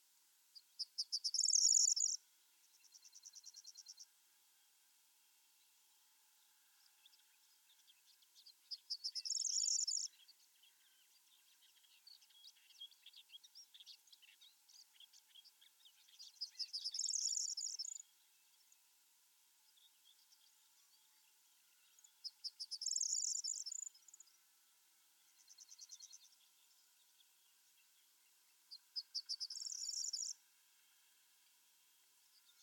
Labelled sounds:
Corn Bunting (Emberiza calandra)
- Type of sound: song
- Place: Saint-Lucien, Eure-et-Loir, Centre-Val de Loire, France
- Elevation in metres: 140
- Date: 2021-04-23 09:00